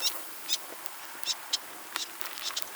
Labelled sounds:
Common Whitethroat (Curruca communis)
- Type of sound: begging call
- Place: Kandiküla, Tartu City, Tartu maakond, Estonia
- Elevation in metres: 60
- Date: 2020-07-05 05:00